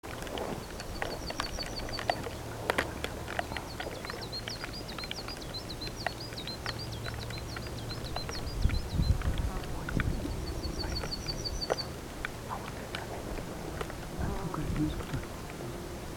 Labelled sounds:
Pine Bunting (Emberiza leucocephalos)
- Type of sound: song
- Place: Khonuu, Momskiy Natsional'nyy Ulus, Respublika Sakha (Yakutiya), Russian Federation
- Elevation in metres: 190
- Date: 2021-06-03 16:30